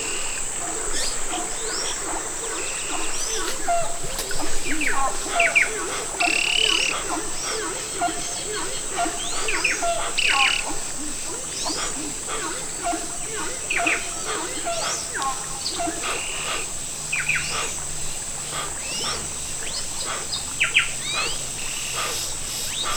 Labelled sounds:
Yellow Tyrannulet (Capsiempis flaveola)
- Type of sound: call